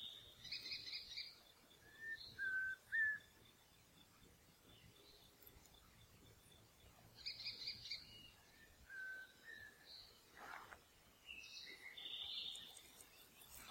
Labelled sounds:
American Kestrel (Falco sparverius)
- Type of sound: flight call